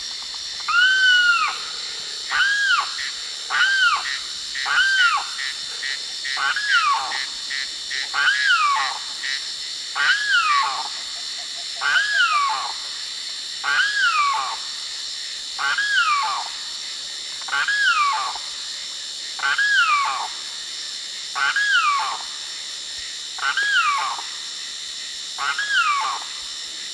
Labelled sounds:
Limpkin (Aramus guarauna)
- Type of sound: call
- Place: Halatun, Hopelchén Municipality, Campeche, Mexico
- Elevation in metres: 130
- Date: 2017-06-27 21:19
- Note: I was actually recording frogs in this flooded grassland after dark one evening when this unseen bird started calling loudly. I assume it was a Limpkin based on doing a bit of listening on Xeno-canto and the habitat where I was. I did not see the bird nor did I see this particular area by daylight to confirm the habitat. The frogs calling indicate it was an area of flooded grassland (marsh?) although there were some small shrubs/trees from where the bird appeared to be calling. There is a second bird call starting at 0:10 that may be some species of small owl?